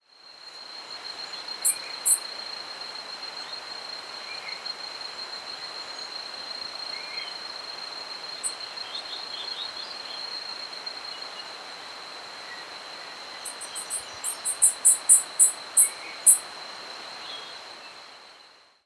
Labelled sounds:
Yellow-throated Bush Tanager (Chlorospingus flavigularis)
- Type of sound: call
- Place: Antioquia, Municipio de Yarumal, Vereda Corcovado, carretera entre el Alto de Ventanas y el Cedro, Finca Villa Nueva., Colombia
- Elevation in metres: 2100
- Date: 2013-05-24 06:28